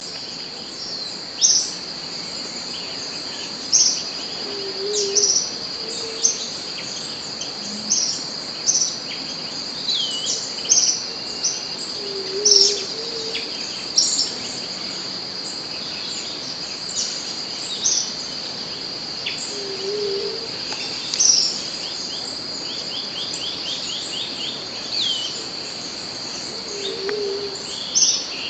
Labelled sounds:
White-tipped Dove (Leptotila verreauxi)
- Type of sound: song
- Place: Silvania, Cundinamarca, Colombia
- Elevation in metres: 1800
- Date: 2016-01-31 07:00